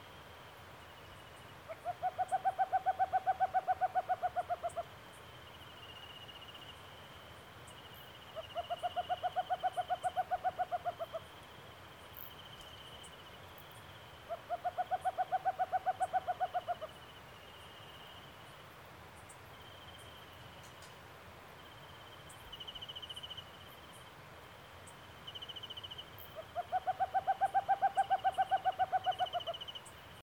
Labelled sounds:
Koepcke's Screech Owl (Megascops koepckeae)
- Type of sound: song